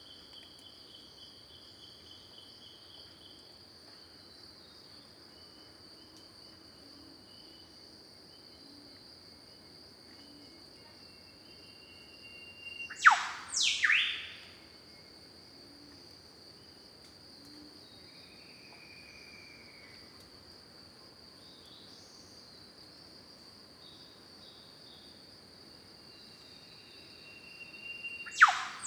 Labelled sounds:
Eastern Whipbird (Psophodes olivaceus)
- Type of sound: song